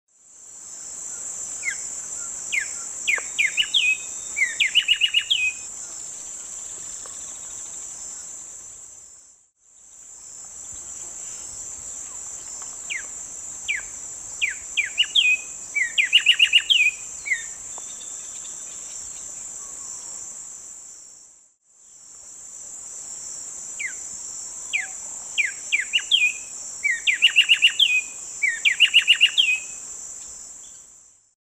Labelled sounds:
Black-striped Sparrow (Arremonops conirostris)
- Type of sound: song
- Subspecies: pastazae
- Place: Pastaza: Kapawi area, left bank Río Pastaza, Ecuador
- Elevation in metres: 250
- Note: Moore et al. 2013: Bird Sounds of Ecuador DVD Several minutes after playback. Intervals halved